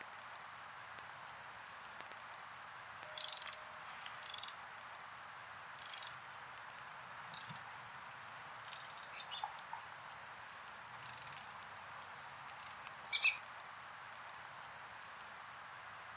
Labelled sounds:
Pacific Wren (Troglodytes pacificus)
- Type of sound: call
- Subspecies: pacificus
- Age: adult
- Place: Swan Lake, Victoria, Vancouver Island, BC, Canada
- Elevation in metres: 10
- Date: 2021-11-30 14:30
- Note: Calls from single individual in dense bushes in flooded woodlands